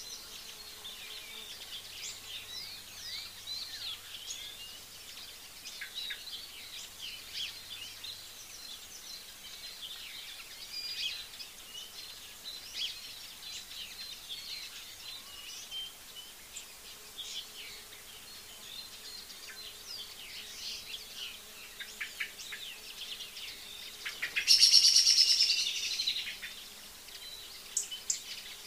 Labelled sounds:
Common Linnet (Linaria cannabina)